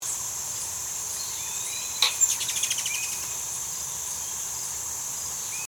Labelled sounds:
Ruby-throated Hummingbird (Archilochus colubris)
- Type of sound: call
- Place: Tama (near Burlington), Des Moines, Iowa, United States
- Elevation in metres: 220
- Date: 2020-08-14 08:30
- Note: Two individuals chasing each other near feeders, about 5m away